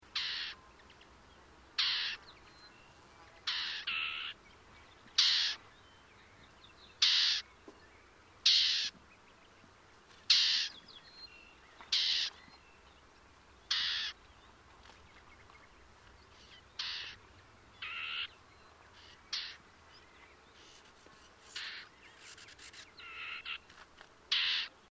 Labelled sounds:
Dartford Warbler (Curruca undata)
- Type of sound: call
- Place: Serra de Rubió, Anoia, Catalunya, Spain
- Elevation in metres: 800
- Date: 2014-06-03 13:35
- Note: adult and probably a juvenile